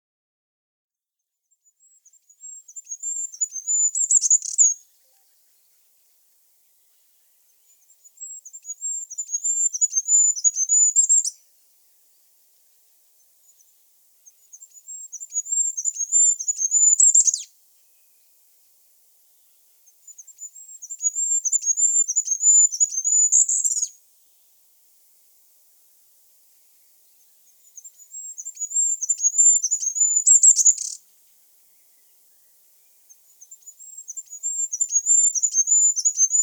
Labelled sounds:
Goldcrest (Regulus regulus)
- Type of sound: song
- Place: Rotlia Stange, County of Hedmark, Norway
- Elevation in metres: 150
- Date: 2013-05-10 16:00